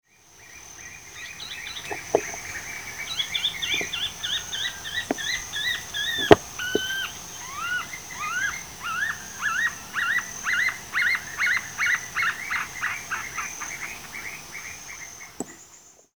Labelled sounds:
Spotted Puffbird (Bucco tamatia)
- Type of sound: duet, song
- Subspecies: tamatia
- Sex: female, male
- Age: adult
- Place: Manaus, Manaus, Amazonas, Brazil
- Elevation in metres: 50
- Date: 2021-04-02 11:03
- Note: A small group in an old secondary terra firme forest close to an open swampy area. Not seen, only heard